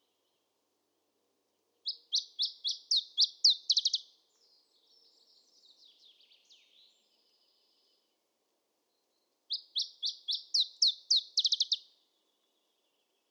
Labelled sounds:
Iberian Chiffchaff (Phylloscopus ibericus)
- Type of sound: song